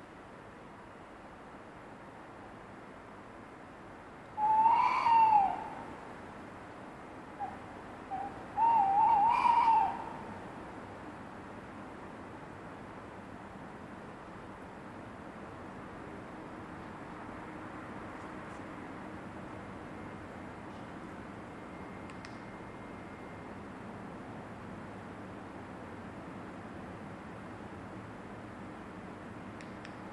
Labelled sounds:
Tawny Owl (Strix aluco)